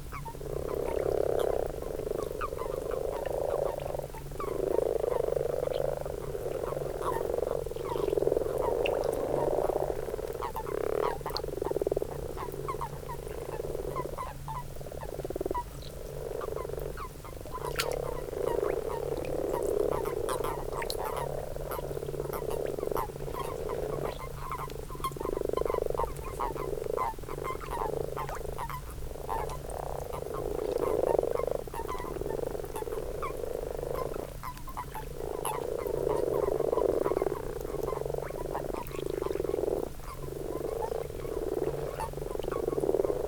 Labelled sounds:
Common Frog (Rana temporaria)
- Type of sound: advertisement call